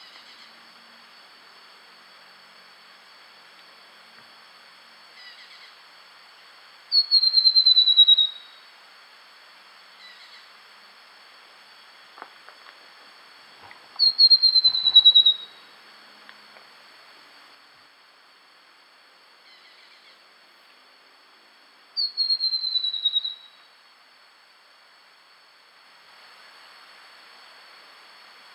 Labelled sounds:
Grey-throated Babbler (Stachyris nigriceps)